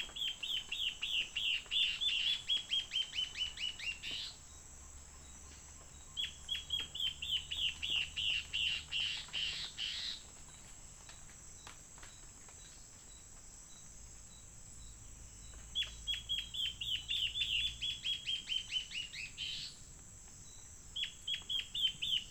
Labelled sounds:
Peruvian Warbling Antbird (Hypocnemis peruviana)
- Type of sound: song